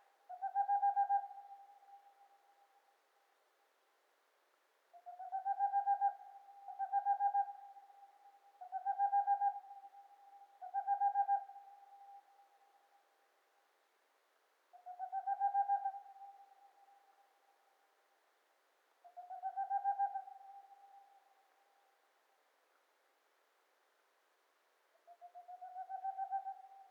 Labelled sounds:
Boreal Owl (Aegolius funereus)
- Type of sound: song